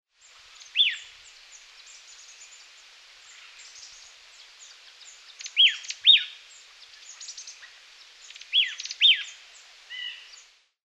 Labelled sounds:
Oak Titmouse (Baeolophus inornatus)
- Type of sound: song
- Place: Mount Laguna, CA, United States
- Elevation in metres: 1800
- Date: 2007-02-21
- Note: ID certainty 90%. Bird not seen